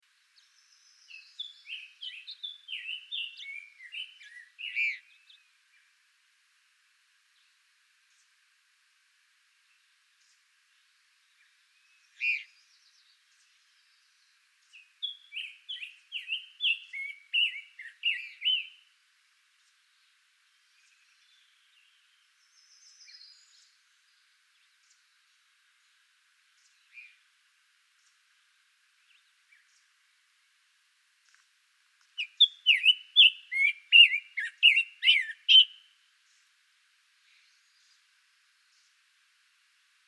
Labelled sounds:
Black-headed Grosbeak (Pheucticus melanocephalus)
- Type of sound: song
- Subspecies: melanocephalus
- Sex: male
- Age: adult
- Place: Upper Eagle Creek, Greenlee County, Arizona, United States
- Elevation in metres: 1600
- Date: 2020-05-27 05:35
- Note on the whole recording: singing from low, 3-4 m up, in pinyon pines